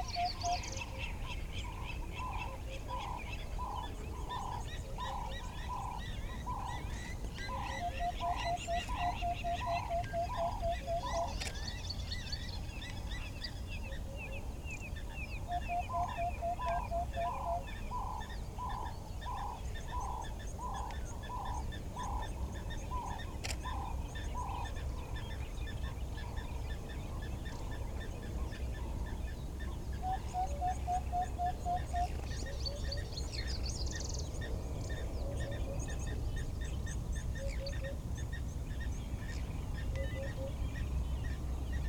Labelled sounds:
Acacia Pied Barbet (Tricholaema leucomelas)
- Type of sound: call